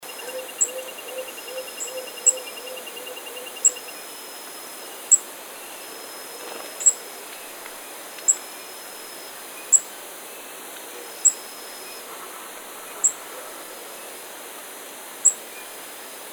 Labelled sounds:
Midget Flowerpecker (Dicaeum aeneum)
- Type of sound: call
- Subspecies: becki
- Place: Chupukama Ridge Guadalcanal 1400m, Solomon Islands
- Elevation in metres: 1400
- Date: 2015-09-13 16:08